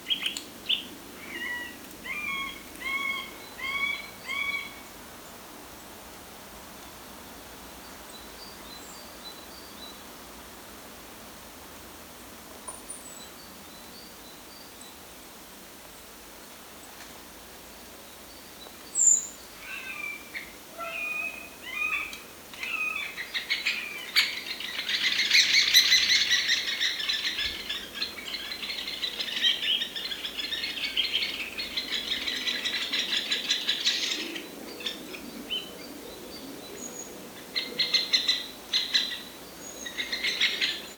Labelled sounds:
Middle Spotted Woodpecker (Dendrocoptes medius)
- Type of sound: alarm call, song
- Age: adult
- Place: Marval, Haute-Vienne, Nouvelle-Aquitaine, France
- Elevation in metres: 340
- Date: 2021-02-15 10:30
- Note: In old deciduous woods at site where species has nested for several years. Bird heard singing for some days before this recording. On this occasion a sudden dispute between three birds seen fighting at potential nest site